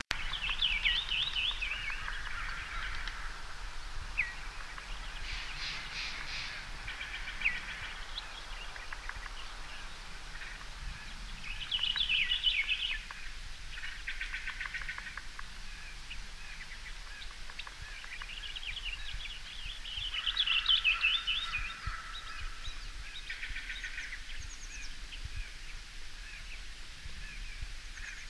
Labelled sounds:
Western Bluebird (Sialia mexicana)
- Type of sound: song
- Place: Mount Laguna, CA, United States
- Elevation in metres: 1400
- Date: 2007-02-21 08:20
- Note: ID certainty 80%. (Archiv. tape 501 side A track 78 seq. A)